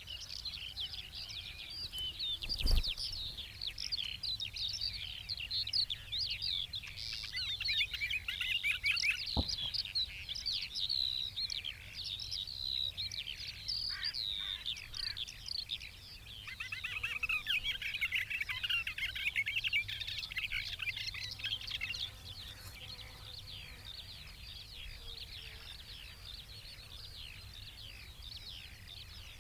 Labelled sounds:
Booted Warbler (Iduna caligata)
- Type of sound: song